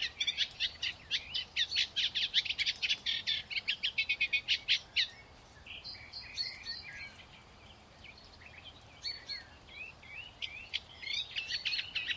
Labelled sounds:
Eurasian Reed Warbler (Acrocephalus scirpaceus)
- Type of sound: song